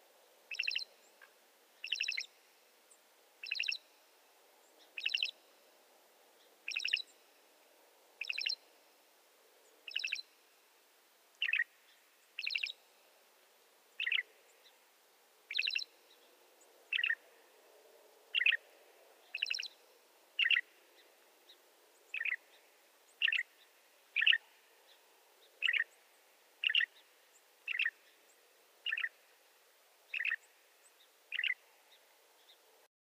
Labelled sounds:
Loggerhead Shrike (Lanius ludovicianus)
- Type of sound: song